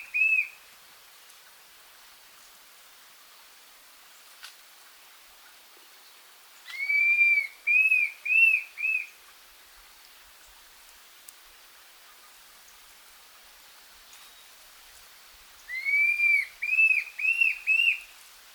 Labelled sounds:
Tufted Antshrike (Mackenziaena severa)
- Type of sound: song